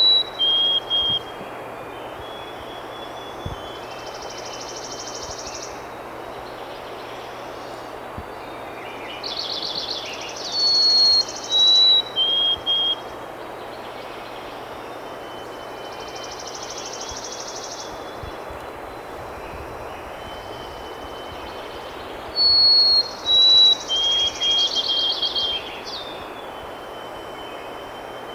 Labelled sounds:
White-throated Sparrow (Zonotrichia albicollis)
- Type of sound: song